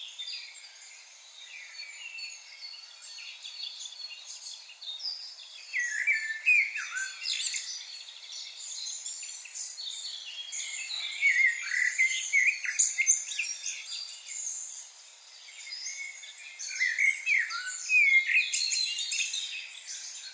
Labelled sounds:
Common Blackbird (Turdus merula)
- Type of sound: song